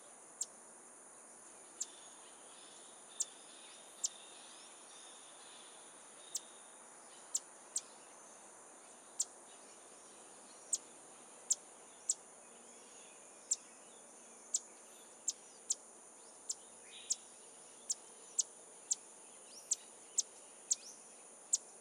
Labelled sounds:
Tennessee Warbler (Leiothlypis peregrina)
- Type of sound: call
- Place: Tárcoles (near Tarcoles), Garabito, Puntarenas Province, Costa Rica
- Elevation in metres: 50
- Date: 2024-01-07 16:00